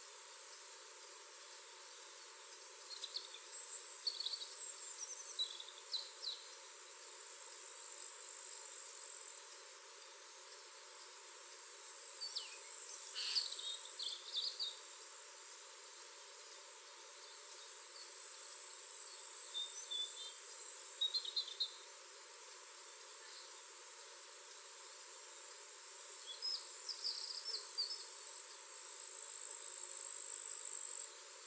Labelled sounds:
European Robin (Erithacus rubecula)
- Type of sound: song